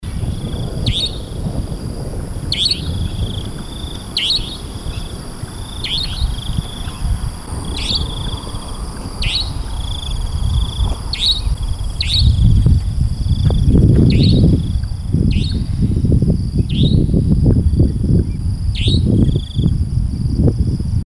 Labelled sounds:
Savanna Nightjar (Caprimulgus affinis)
- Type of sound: call
- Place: Hock Seng Gardens, Singapore
- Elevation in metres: 20
- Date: 2017-05-08 07:30